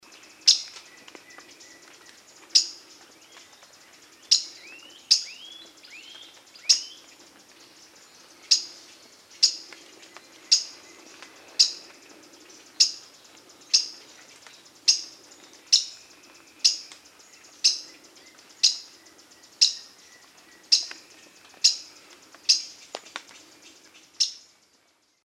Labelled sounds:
Rufous-breasted Leaftosser (Sclerurus scansor)
- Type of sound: call
- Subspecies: scansor
- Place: Boraceia Biological Station, SP state, Brazil
- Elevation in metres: 825
- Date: 2000-06-02 06:45